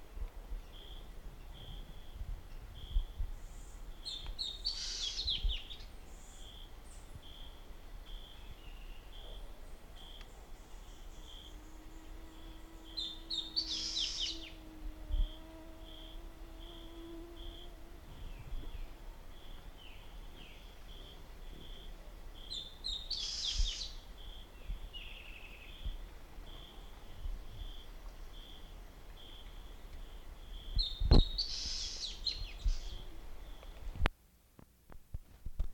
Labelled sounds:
Streak-headed Antbird (Drymophila striaticeps)
- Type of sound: song